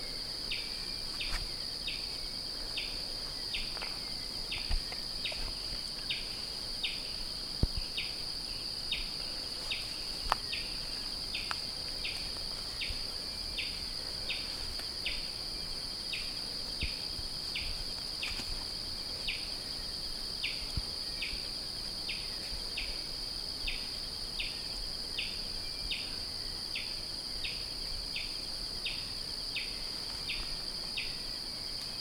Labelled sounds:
Hepatic Tanager (Piranga hepatica)
- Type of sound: call